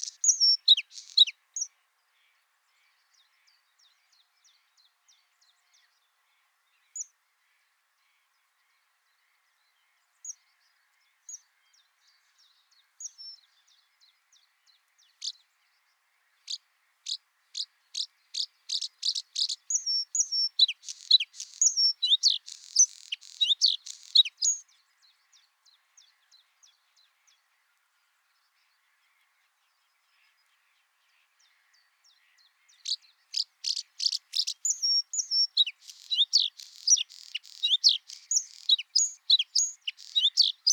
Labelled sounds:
Bluethroat (Luscinia svecica)
- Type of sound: song